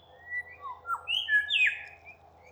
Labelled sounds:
Grey Shrikethrush (Colluricincla harmonica)
- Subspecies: harmonica
- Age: adult
- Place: Aspley, Brisbane City, Queensland, Australia
- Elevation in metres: 30
- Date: 2019-10-11 07:21